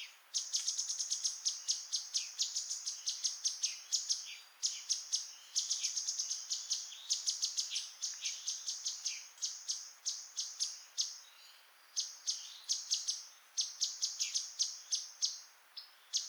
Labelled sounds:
Grey-headed Canary-flycatcher (Culicicapa ceylonensis)
- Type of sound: call